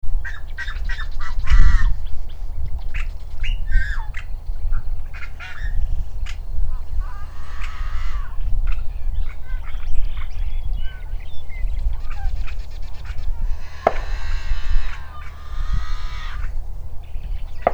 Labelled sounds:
Yellow-headed Blackbird (Xanthocephalus xanthocephalus)
- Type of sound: song
- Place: Davis Wetlands, Yolo County, CA, United States
- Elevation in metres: 10
- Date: 2015-04-10 11:30
- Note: multiple birds at a small colony